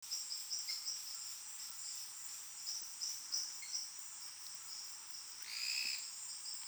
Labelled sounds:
Double-banded Pygmy Tyrant (Lophotriccus vitiosus)
- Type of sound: call, song
- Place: Parque Nacional da Serra do Divisor, State of Acre, Brazil
- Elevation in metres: 340
- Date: 2021-11-05 10:30